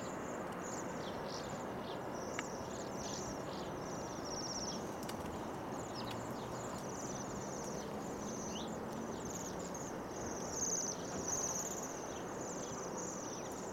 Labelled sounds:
Bohemian Waxwing (Bombycilla garrulus)
- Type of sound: call